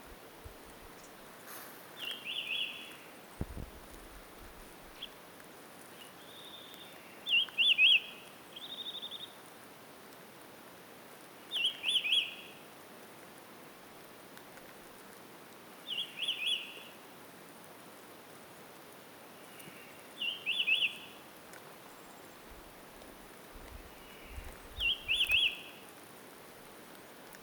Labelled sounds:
White-whiskered Laughingthrush (Trochalopteron morrisonianum)
- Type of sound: song